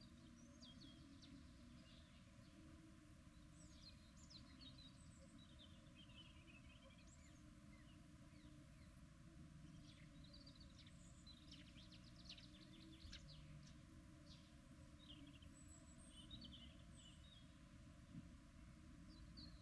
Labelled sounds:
Song Thrush (Turdus philomelos)
- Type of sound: song